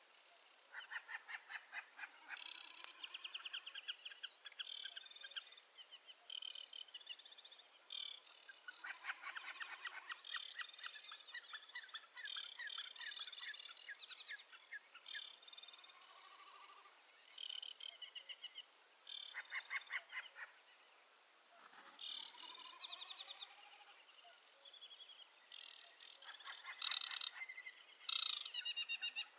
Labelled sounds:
Short-eared Owl (Asio flammeus)
- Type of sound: alarm call
- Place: Lawki Swamp, Biebrza NP, Gm. Trzcianne, moniecki, podlaskie, Poland
- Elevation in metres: 100
- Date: 2020-05-22 21:15